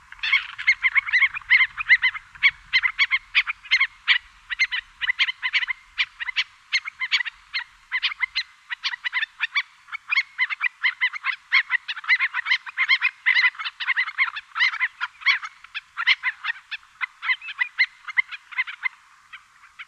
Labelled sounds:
Black-necked Stilt (Himantopus mexicanus)
- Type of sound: call